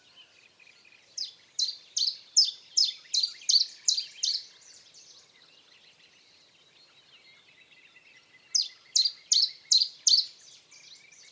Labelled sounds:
Common Chiffchaff (Phylloscopus collybita)
- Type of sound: song